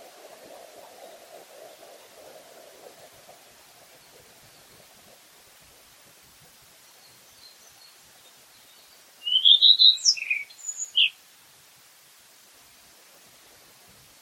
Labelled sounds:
Common Redstart (Phoenicurus phoenicurus)
- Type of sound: song